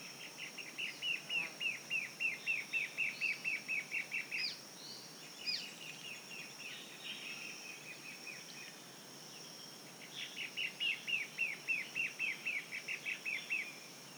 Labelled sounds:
Silvery-flanked Antwren (Myrmotherula luctuosa)